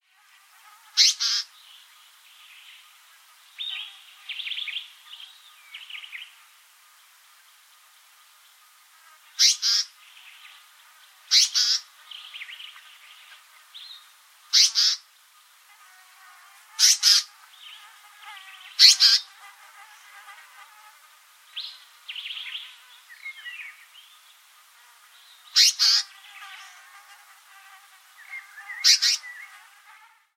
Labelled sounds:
African Paradise Flycatcher (Terpsiphone viridis)
- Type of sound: call
- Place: Bathurst, Eastern Cape, South Africa
- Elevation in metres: 240
- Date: 2018-11-16 09:20
- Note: Calling from low bush next to a stream